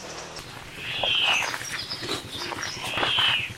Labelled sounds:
White-tipped Monarch (Symposiachrus everetti)
- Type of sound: song
- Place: Tanahjampea island, Indonesia
- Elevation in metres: 90
- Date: 2014-10-07 07:00